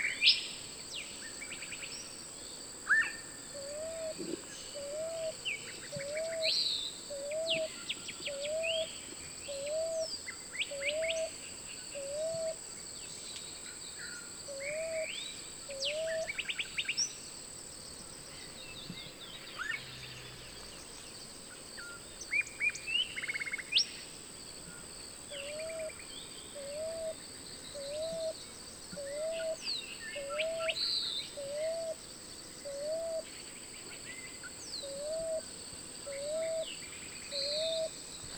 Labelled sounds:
Common Ground Dove (Columbina passerina)
- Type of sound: song